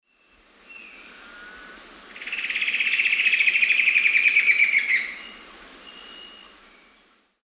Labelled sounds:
Plain-brown Woodcreeper (Dendrocincla fuliginosa)
- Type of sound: song
- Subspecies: ridgwayi
- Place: Esmeraldas: Playa de Oro, foothill zone ca. 7 km E of village, Río Santiago, Ecuador
- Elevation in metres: 300
- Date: 1997-09-16